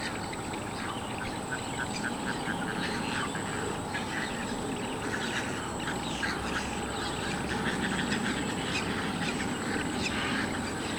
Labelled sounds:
Sunda Teal (Anas gibberifrons)
- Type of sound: call
- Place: Taman Wisata Alam Mangrove Angke Kapuk, Indonesia
- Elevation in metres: 0
- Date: 2019-06-23 10:30
- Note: Same flock as XC488181 HPF -6dB